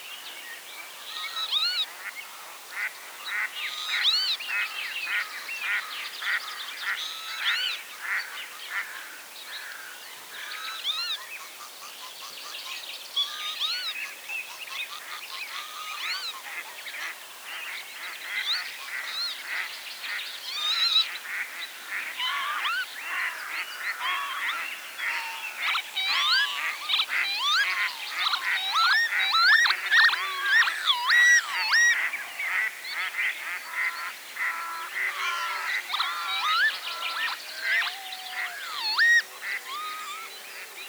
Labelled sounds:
Northern Lapwing (Vanellus vanellus)